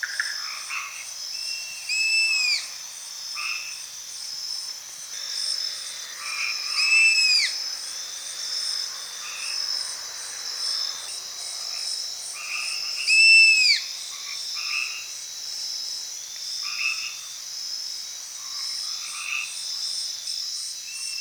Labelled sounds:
Striped Owl (Asio clamator)
- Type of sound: song